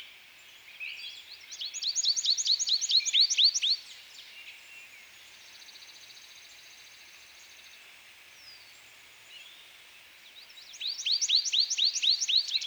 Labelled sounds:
American Goldfinch (Spinus tristis)
- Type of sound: song